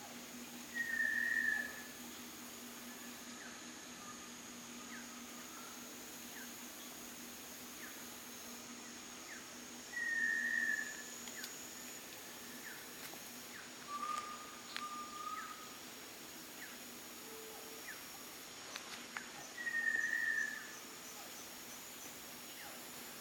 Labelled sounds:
Little Tinamou (Crypturellus soui)
- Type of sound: song
- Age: adult
- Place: Taquaral de Goiás, Taquaral de Goiás, Goiás, Brazil
- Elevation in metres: 750
- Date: 2023-02-27 18:37
- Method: in the hand